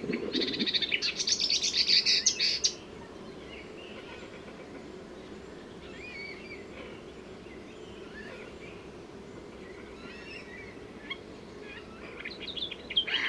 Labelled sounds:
Marsh Warbler (Acrocephalus palustris)
- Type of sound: song